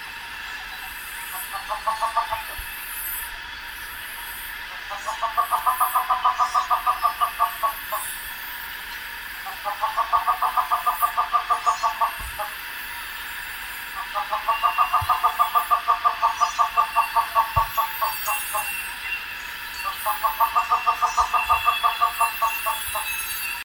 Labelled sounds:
Hainan Peacock-Pheasant (Polyplectron katsumatae)
- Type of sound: call